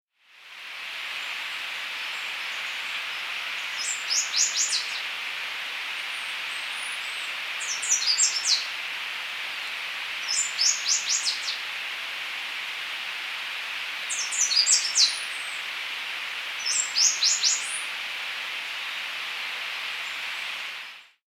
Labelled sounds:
Yellow-headed Brushfinch (Atlapetes flaviceps)
- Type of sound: song
- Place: Juntas, Tolima, Colombia
- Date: 2010-01-04 07:30